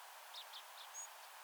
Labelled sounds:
Richard's Pipit (Anthus richardi)
- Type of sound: call
- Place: Baikal Ringing Station, Tankhoy, Irkutsk, Russian Federation
- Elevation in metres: 440
- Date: 2018-05-23 07:01